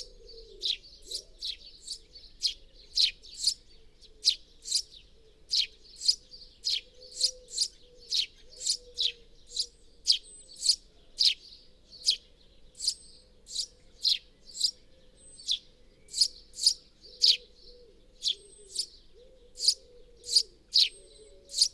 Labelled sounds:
Eurasian Tree Sparrow (Passer montanus)
- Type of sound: call